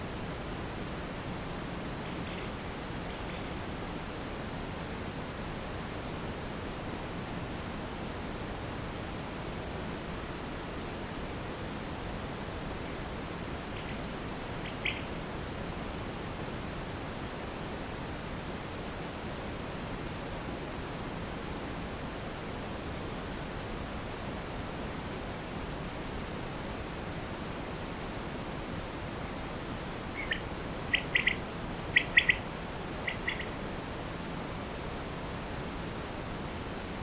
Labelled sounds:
Common Quail (Coturnix coturnix)
- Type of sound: nocturnal flight call
- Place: Belton Woods, Grantham, United Kingdom
- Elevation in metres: 130
- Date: 2020-07-12 03:00
- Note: Nocturnal flight call of bird heading South